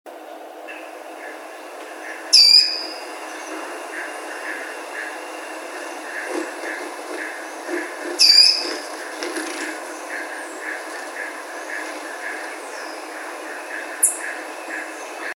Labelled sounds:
Brown-banded Antpitta (Grallaria milleri)
- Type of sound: call
- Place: Rio Blanco Reserve. Manizales. Caldas, Colombia
- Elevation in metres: 2200
- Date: 2011-01-28 08:00